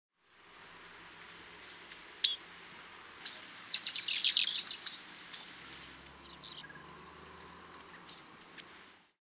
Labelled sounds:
Baglafecht Weaver (Ploceus baglafecht)
- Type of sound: call
- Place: Aliyu Amba area, Ethiopia
- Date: 2015-12-03 9:00